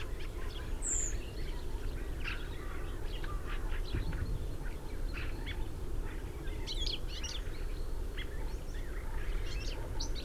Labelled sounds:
European Goldfinch (Carduelis carduelis)
- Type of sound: song